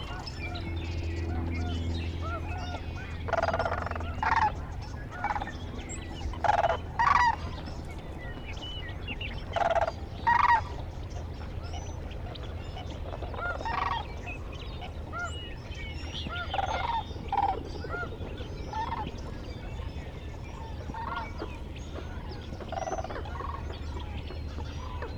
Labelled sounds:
Sandhill Crane (Antigone canadensis)
- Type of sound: flight call